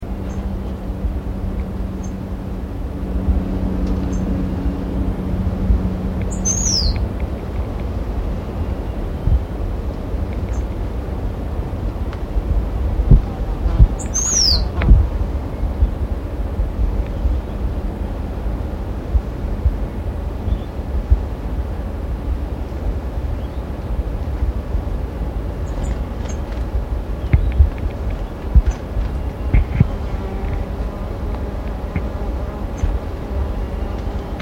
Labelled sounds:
Yellow-throated Tanager (Iridosornis analis)
- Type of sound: song
- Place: Estacion Cientifica San Franscisco, Ecuador
- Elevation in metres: 2200
- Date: 1999-10-10 11:00